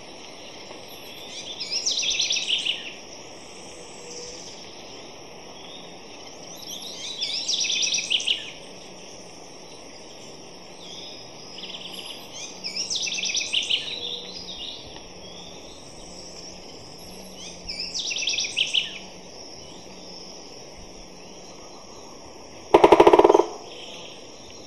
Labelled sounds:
Guayaquil Woodpecker (Campephilus gayaquilensis)
- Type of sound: drumming